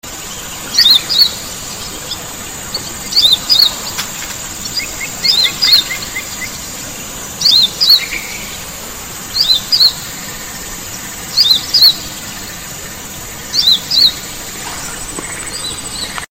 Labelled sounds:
Brown-throated Sunbird (Anthreptes malacensis)
- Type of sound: song
- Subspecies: malacensis
- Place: Indonesia Pinang Jatus, Gunung Lumut Protection Forest, East Kalimantan, Borneo, Indonesia
- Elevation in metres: 75